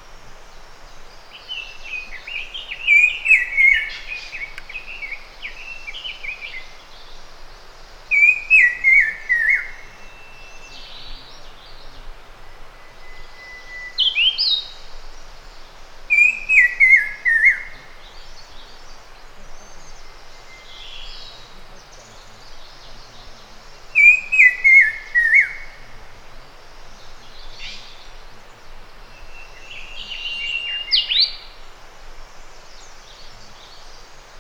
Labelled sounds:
Barred Laughingthrush (Ianthocincla lunulata)
- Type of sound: song